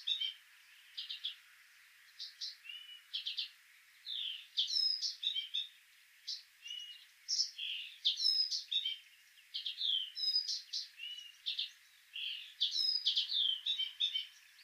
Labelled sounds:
Blyth's Reed Warbler (Acrocephalus dumetorum)
- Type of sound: song